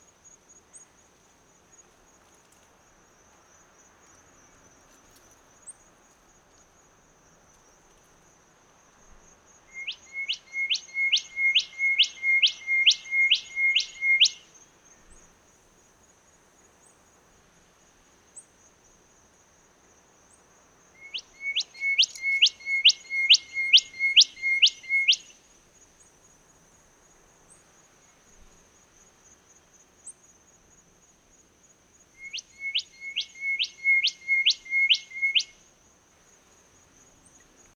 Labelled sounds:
Spotted Quail-thrush (Cinclosoma punctatum)